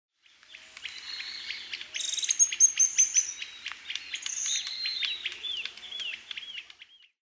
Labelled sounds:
Chestnut Piculet (Picumnus cinnamomeus)
- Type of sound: call
- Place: Ecoparque Los Besotes, Valledupar, Cesar, Colombia
- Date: 2021-11-13 07:00